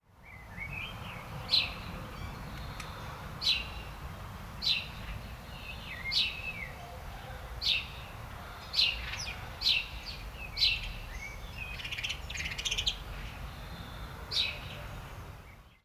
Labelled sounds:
House Sparrow (Passer domesticus)
- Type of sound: song
- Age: adult
- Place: Rda. Sant Ramon - Miquel (near Sant Boi de Llobregat), Barcelona, Catalunya, Spain
- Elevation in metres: 30
- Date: 2020-04-25 07:00
- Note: Grabación realizada con grabadora Olympus LS-P4 sin micrófono ni parábola